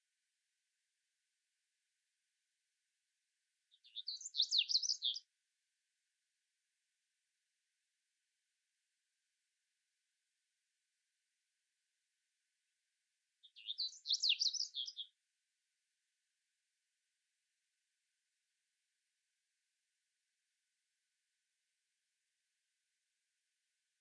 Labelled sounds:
Striolated Bunting (Emberiza striolata)
- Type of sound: song